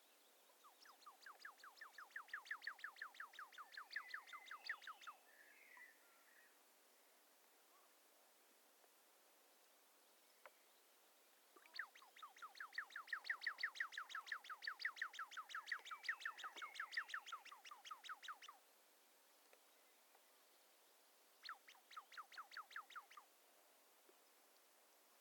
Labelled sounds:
Common Shelduck (Tadorna tadorna)
- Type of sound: call
- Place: Brissund, Gotland, Sweden
- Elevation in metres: 0
- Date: 2015-05-26 05:13
- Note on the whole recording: Calls from a single bird close to the shore